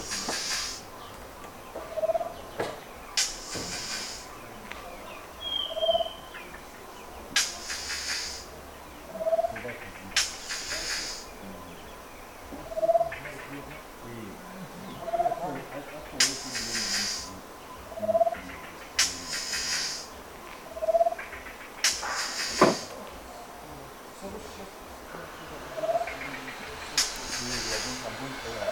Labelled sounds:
Lühder's Bushshrike (Laniarius luehderi)
- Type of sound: call, song
- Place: Buhoma, Bwindi Impenetrable Forest, Uganda
- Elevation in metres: 1500
- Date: 2018-07-17 00:00